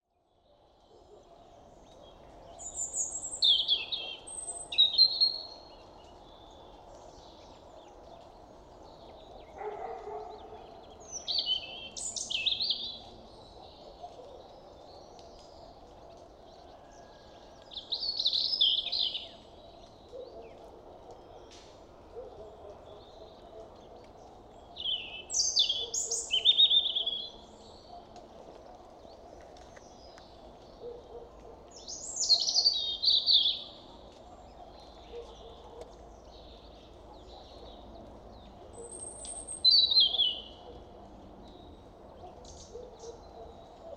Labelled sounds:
European Robin (Erithacus rubecula)
- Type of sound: song
- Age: adult
- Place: Sisalde, Ames, A Coruña, Galicia, Spain
- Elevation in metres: 30
- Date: 2023-12-23 10:00